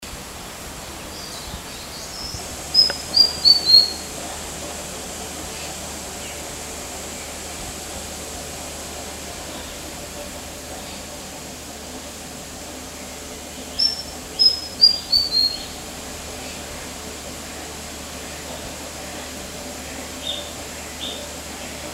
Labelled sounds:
White-throated Fantail (Rhipidura albicollis)
- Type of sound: song
- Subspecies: kinabalu
- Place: Mount Kinabalu power station, Sabah, Borneo, Malaysia
- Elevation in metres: 1700
- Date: 2009-08-14 07:00
- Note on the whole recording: Next to the power station